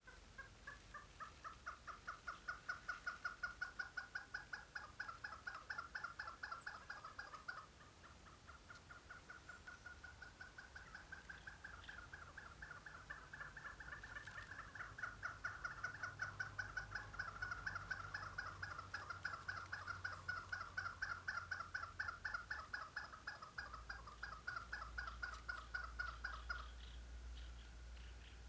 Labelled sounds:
Przevalski's Partridge (Alectoris magna)
- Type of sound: song
- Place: Longyang Gorge, Hainan Tibetan Autonomous Prefecture, Qinghai, China
- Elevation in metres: 2700
- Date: 2022-07-24 8:27